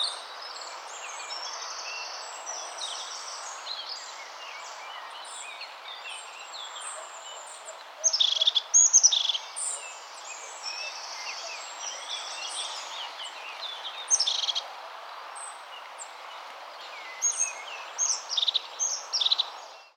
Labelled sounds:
European Crested Tit (Lophophanes cristatus)
- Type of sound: call